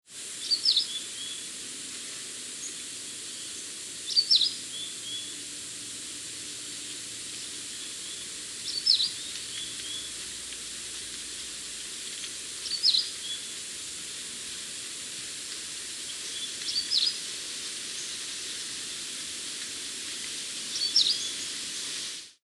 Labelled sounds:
Lesser Greenlet (Pachysylvia decurtata)